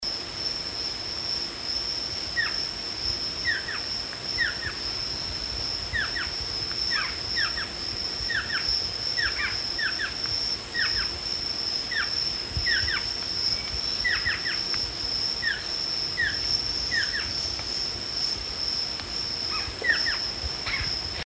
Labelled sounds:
Plain Antvireo (Dysithamnus mentalis)
- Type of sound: call
- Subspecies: napensis
- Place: Morona-Santiago: w-slope Cord. de Cutucú, Ecuador
- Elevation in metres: 1600
- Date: 2002-08-19 08:40